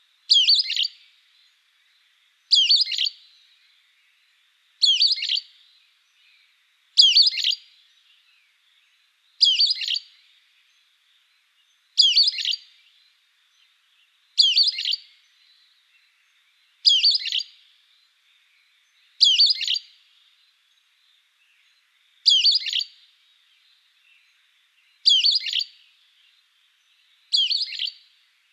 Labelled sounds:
Sulphur-bellied Flycatcher (Myiodynastes luteiventris)
- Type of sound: dawn song